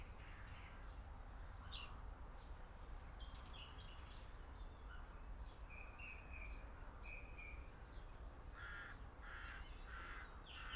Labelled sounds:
Dunnock (Prunella modularis)
- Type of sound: call, song
- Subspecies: occidentalis
- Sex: male
- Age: adult
- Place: Ryedale District (near Helperthorpe), North Yorkshire, England, United Kingdom
- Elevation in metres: 80
- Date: 2023-02-06 07:59